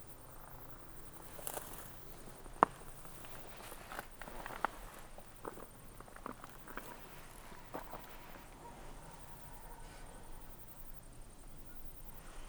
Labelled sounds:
Platycleis intermedia
- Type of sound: calling song